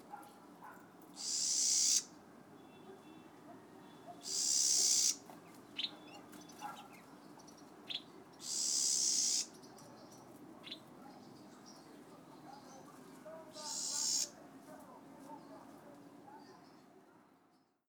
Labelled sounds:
Bewick's Wren (Thryomanes bewickii)